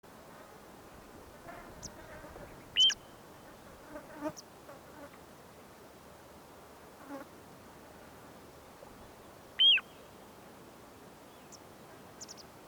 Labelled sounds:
Little Ringed Plover (Charadrius dubius)
- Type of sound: alarm call
- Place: Poretskoe, Poretskiy Rayon, Chuvashia Republic, Russian Federation
- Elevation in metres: 70
- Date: 2023-07-09 09:00